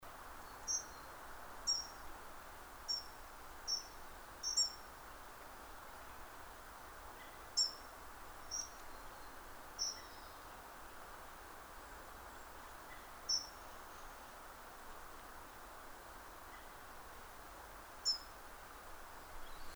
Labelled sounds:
Dunnock (Prunella modularis)
- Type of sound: alarm call
- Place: Welwyn Hatfield (near Hatfield), Hertfordshire, England, United Kingdom
- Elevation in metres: 80
- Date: 2015-12-16 09:01